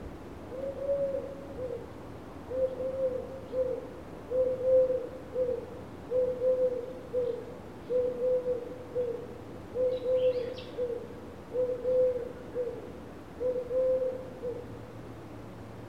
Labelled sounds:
Eurasian Collared Dove (Streptopelia decaocto)
- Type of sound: song
- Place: Quinta dos Pinheiros, Lagos, Faro, Portugal
- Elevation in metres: 30
- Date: 2014-08-19 07:00